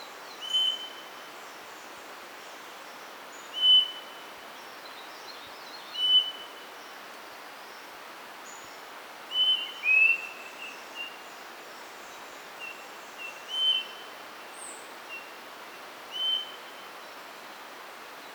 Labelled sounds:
Rusty-breasted Cuckoo (Cacomantis sepulcralis)
- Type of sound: song
- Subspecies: virescens
- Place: Lore Lindu (Anaso Trail: lower), Sulawesi, Indonesia
- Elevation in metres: 1800
- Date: 2014-02-13 10:16
- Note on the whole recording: Same bird as XC255441